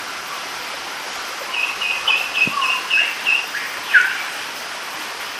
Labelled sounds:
Dwarf Tyrant-Manakin (Tyranneutes stolzmanni)
- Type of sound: song
- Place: Araguaína, Tocantins, Brazil
- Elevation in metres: 280
- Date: 2019-07-18 7:47
- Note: Mata umbrófila densa mesclada de cerradão e floresta amazônica. Dense umbrophilous forest mixed with high cerrado and Amazon rainforest